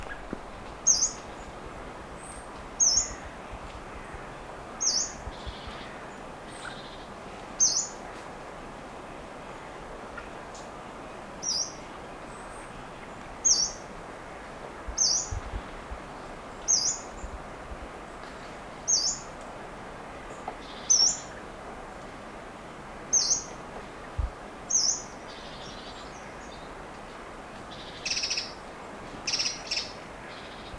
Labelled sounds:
Yellow-browed Warbler (Phylloscopus inornatus)
- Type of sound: call
- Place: Friesland (near Wangerooge), Lower Saxony, Germany
- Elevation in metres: 0
- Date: 2013-09-28 10:00